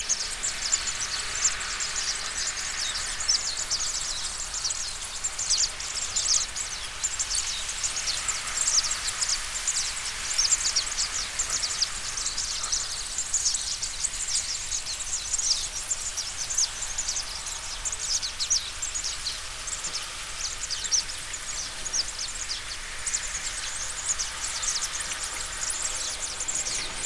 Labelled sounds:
Grassland Yellow Finch (Sicalis luteola)